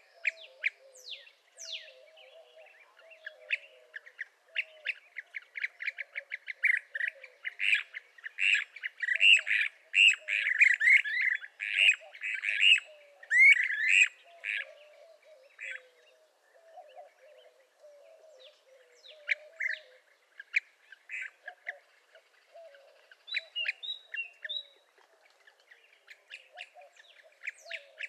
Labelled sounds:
Brown-crested Flycatcher (Myiarchus tyrannulus)
- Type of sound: call